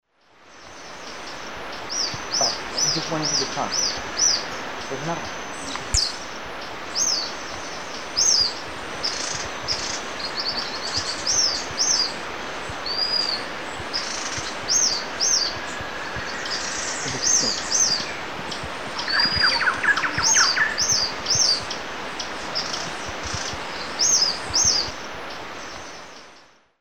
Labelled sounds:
White-fronted Tyrannulet (Phyllomyias zeledoni)
- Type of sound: call, calls
- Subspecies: leucogonys
- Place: Napo: km 8 Loreto road, Ecuador
- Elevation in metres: 1250
- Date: 1997-01-22